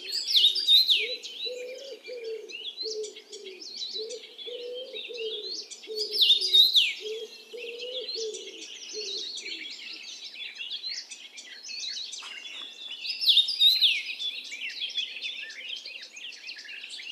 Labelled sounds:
Common Rosefinch (Carpodacus erythrinus)
- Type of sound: song